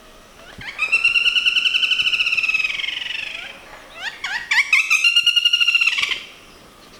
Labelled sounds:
Black-rumped Flameback (Dinopium benghalense)
- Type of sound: call
- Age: adult
- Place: Porora, India
- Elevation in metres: 50
- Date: 2023-04-25 18:29
- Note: Call and reply